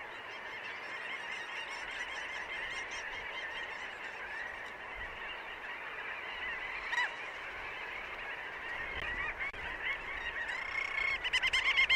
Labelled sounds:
Little Auk (Alle alle)